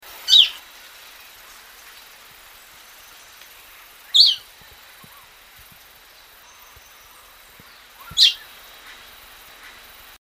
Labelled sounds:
Grey Seedeater (Sporophila intermedia)
- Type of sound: call
- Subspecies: intermedia
- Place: Caño Colorado, Monagas, Venezuela
- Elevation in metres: 20
- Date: 2009-03-17